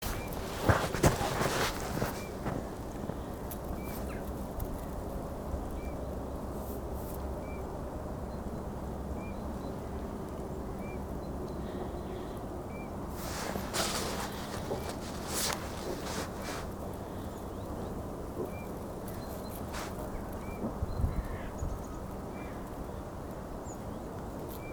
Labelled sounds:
Eurasian Bullfinch (Pyrrhula pyrrhula)
- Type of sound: call
- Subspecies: ssp
- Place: Botanicheskiy sad (near Cheboksary), Gorod Cheboksary, Chuvashia Republic, Russian Federation
- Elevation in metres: 180
- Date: 2019-01-31 09:30